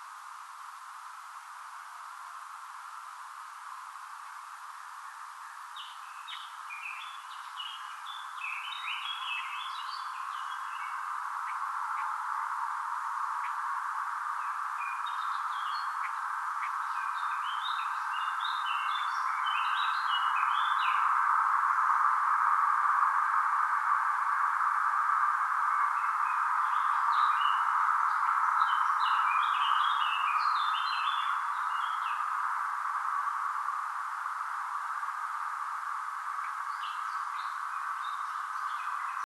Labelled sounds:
Eurasian Blackcap (Sylvia atricapilla)
- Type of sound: song